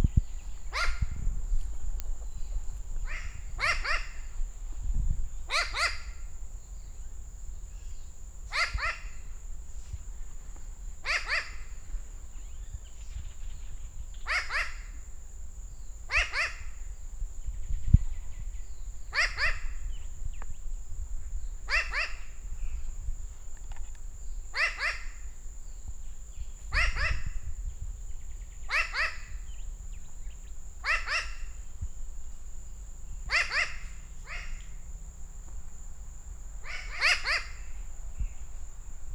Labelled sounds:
New Caledonian Crow (Corvus moneduloides)
- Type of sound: alarm call, call
- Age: adult, juvenile
- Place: La Foa, La Foa, Province Sud, France
- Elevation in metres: 50
- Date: 2016-10-01 10:40
- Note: This scene was observed by me. The main crow (loudest) has just finished making a tool, and is doing a calling exchange with another crow (in the distance). Both are in the canopy several meters above ground (exact height not measured). They are partly hidden behind leaves so their precise behavior is not visible. Sex and age are not known (both have adult-like plumage). The habitat is a dry forest. The audio was recorded with a Sennheiser ME67 long-gun directional microphone attached to a Roland R-05 audio recorder